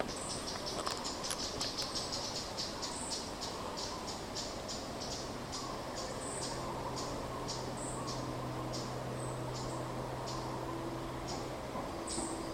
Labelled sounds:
Rodrigues Fody (Foudia flavicans)
- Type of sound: call
- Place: Solitude, Rodrigues I, Mauritius
- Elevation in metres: 180
- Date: 2011-11-30 15:00
- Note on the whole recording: Very like some calls of Ploceus weavers, plus the usual Fody chip notes